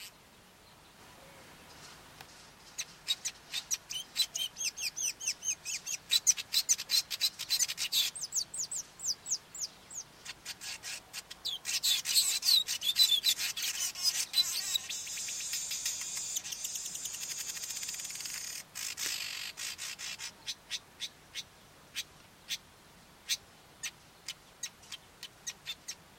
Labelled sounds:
Cape Weaver (Ploceus capensis)
- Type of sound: song